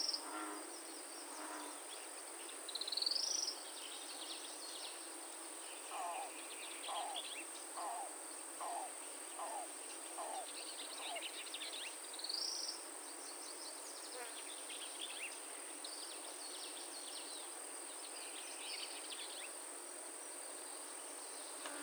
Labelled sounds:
Yellow-billed Cuckoo (Coccyzus americanus)
- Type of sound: call